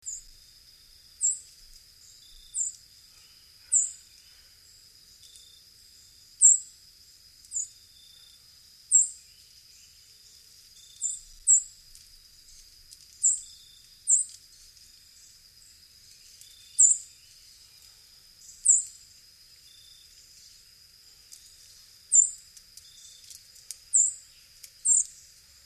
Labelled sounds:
White-throated Sparrow (Zonotrichia albicollis)
- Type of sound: flight call
- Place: Elkins Park, PA, United States
- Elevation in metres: 60
- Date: 2012-10-26 07:15